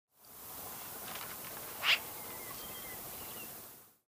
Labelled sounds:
Yellow-billed Magpie (Pica nuttalli)
- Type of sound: flight call
- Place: Panoche Rd, (near Paicines), San Benito County, California, United States
- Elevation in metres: 280
- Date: 2017-01-30 10:22